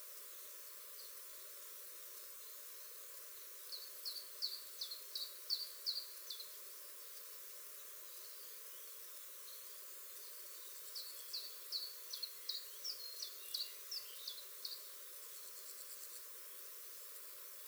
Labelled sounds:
Common Chiffchaff (Phylloscopus collybita)